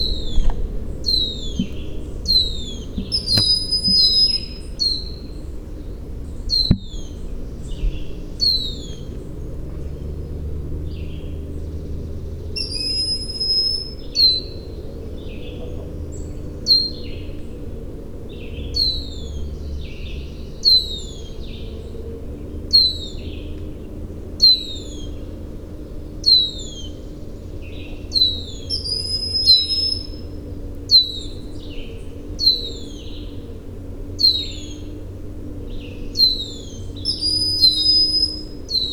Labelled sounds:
Broad-winged Hawk (Buteo platypterus)
- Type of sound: begging call, call
- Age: adult, juvenile
- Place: Hiawatha National Forest (near Rapid River), Delta County, Michigan, Nahma Marsh Hiking Trail, United States
- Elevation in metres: 190
- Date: 2021-07-16 09:00
- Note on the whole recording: Both birds were seen. No filtering. Adult bird was perched while calling. There were two juveniles present, one standing on the nest and another that was flying about over the forest canopy. Forest was mixed conifer/deciduous, and quite dense. Boardwalk suggested this area frequently wetter than it was today. Some marsh areas clear of most trees, with shrubs and Yellow Warblers and White-throated Sparrows. Adult was light morph with reddish horizontal breast markings and broad white band on tail when it flew. Flying juvenile not well seen. Juvenile standing on nest of sticks had yellow legs and mostly white fuzzy head. The two juveniles called at different pitches, but adult call was constant. Adult call duration about 1.4 seconds; juvenile call about half that. Four recordings today. This juvenile's call starts at a lower pitch than the one recorded in the previous recording (the first of the four) and then downslurs. Temp. was 51 degrees early today, probably in the 60s during this recording. Sunny. Thundershowers last night